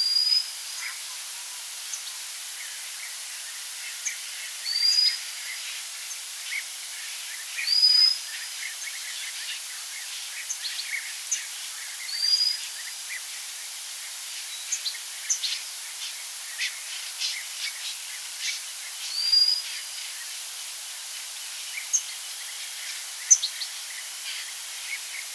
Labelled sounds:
Common Sandpiper (Actitis hypoleucos)
- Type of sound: alarm call